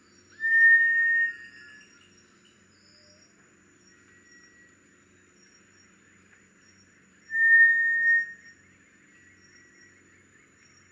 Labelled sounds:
Cinereous Tinamou (Crypturellus cinereus)
- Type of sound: song